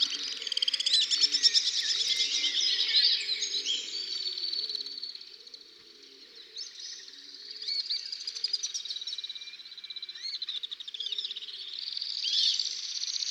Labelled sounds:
Alpine Swift (Tachymarptis melba)
- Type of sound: call, flight call, song
- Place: Somontano de Barbastro (near Radiquero), Huesca, Aragon, Spain
- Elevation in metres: 750
- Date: 2022-05-20 07:00